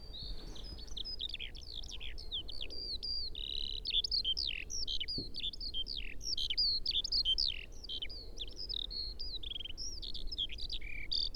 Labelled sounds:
Eurasian Skylark (Alauda arvensis)
- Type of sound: song
- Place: Ryedale District (near West Heslerton), North Yorkshire, England, United Kingdom
- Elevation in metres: 160
- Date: 2017-04-07 08:28